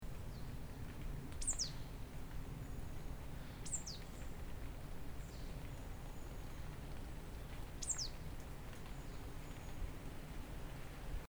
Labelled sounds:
Marsh Tit (Poecile palustris)
- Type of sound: call
- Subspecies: dresseri
- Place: Rutland, England, United Kingdom
- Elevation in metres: 100
- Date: 2022-11-13 10:30